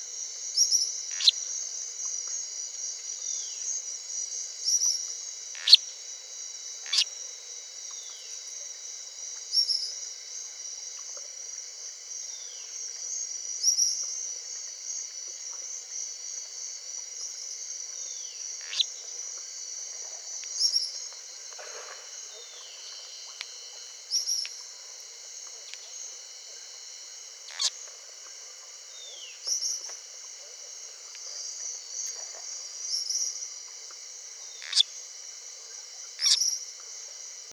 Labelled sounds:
Ladder-tailed Nightjar (Hydropsalis climacocerca)
- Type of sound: song
- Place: Cristalino Jungle Lodge, MT, Brazil
- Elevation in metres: 250
- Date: 2009-10-03 17:20